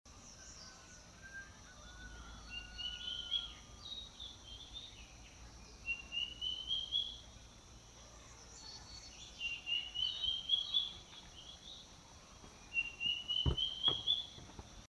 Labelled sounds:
Fork-tailed Drongo-Cuckoo (Surniculus dicruroides)
- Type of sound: call
- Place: 20th Mile, Pedong, West Bengal, India
- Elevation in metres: 1700
- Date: 2016-06-11 08:45